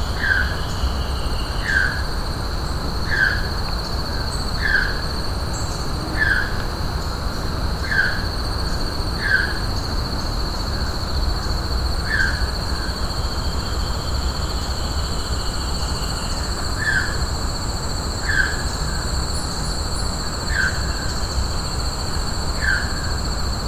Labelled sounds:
Channel-billed Toucan (Ramphastos vitellinus)
- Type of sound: song